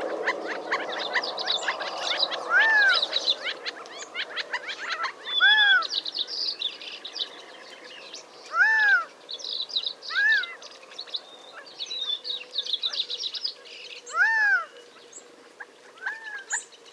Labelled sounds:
Gambel's Quail (Callipepla gambelii)